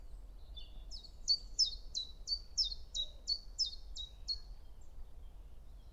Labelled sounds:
Common Chiffchaff (Phylloscopus collybita)
- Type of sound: song
- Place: Great Britain (near Letwell), South Yorkshire, England, United Kingdom
- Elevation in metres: 70
- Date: 2020-04-11 08:30
- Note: Deciduous Woodland habitat